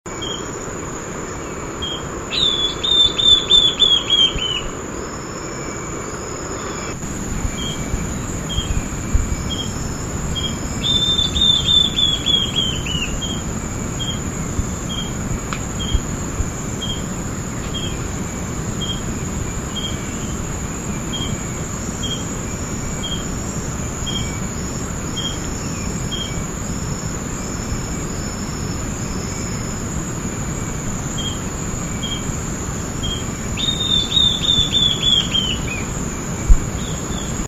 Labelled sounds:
Pacific Flatbill (Rhynchocyclus pacificus)
- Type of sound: song
- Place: Esmeraldas: 18.5 road km NNW Alto Tambo, Ecuador
- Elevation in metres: 450
- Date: 1992-02-18
- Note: Tape ref. XLVIA 153-156,-163